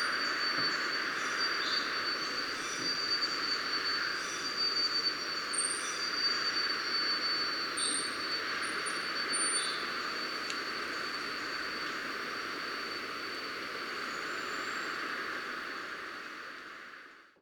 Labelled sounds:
Bornean Stubtail (Urosphena whiteheadi)